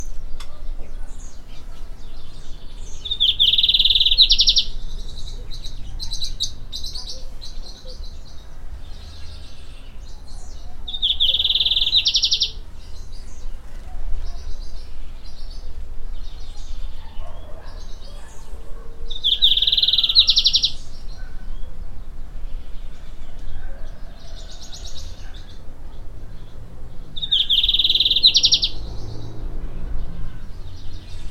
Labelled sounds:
Lined Seedeater (Sporophila lineola)
- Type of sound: song
- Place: Santa Cruz de la Sierra, Provincia de Andrés Ibáñez, Departamento de Santa Cruz, Bolivia
- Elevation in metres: 420
- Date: 2018-11-20 08:30